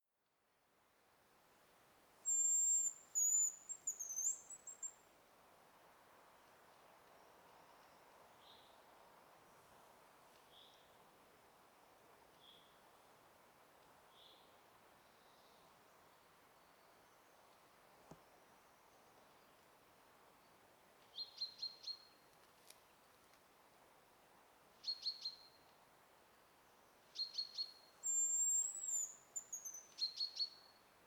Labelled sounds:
Hazel Grouse (Tetrastes bonasia)
- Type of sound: song
- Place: Vetepere, Järva Parish, Järva maakond, Estonia
- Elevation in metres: 80
- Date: 2019-03-30 08:30